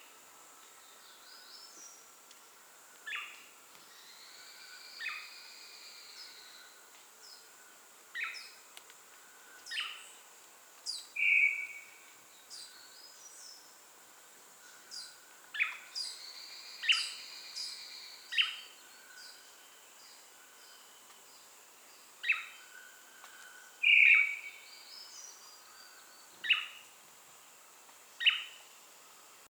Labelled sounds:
Brown Tinamou (Crypturellus obsoletus)
- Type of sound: call